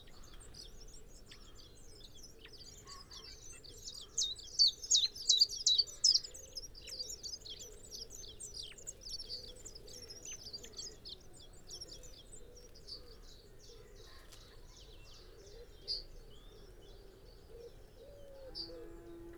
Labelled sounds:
Common Chiffchaff (Phylloscopus collybita)
- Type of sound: song
- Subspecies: collybita
- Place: Ryedale District (near West Lutton), North Yorkshire, England, United Kingdom
- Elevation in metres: 90
- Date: 2022-03-26 06:52